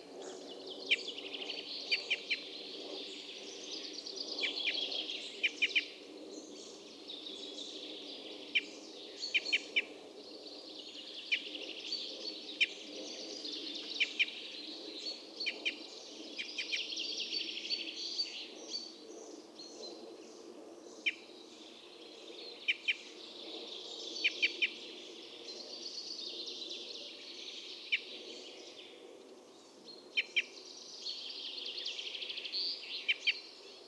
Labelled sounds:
Red Crossbill (Loxia curvirostra)